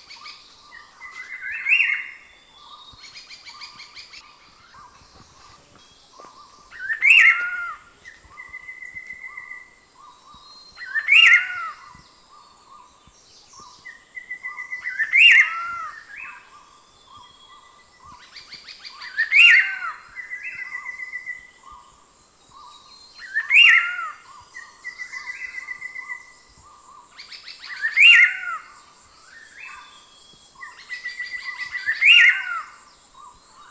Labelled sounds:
Silver-eared Laughingthrush (Trochalopteron melanostigma)
- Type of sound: song